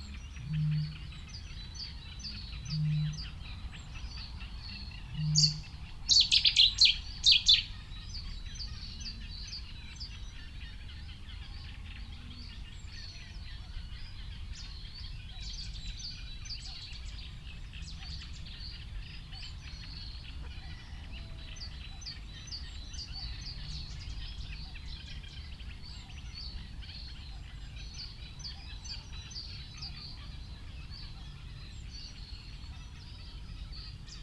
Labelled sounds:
Eurasian Bittern (Botaurus stellaris)
- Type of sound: song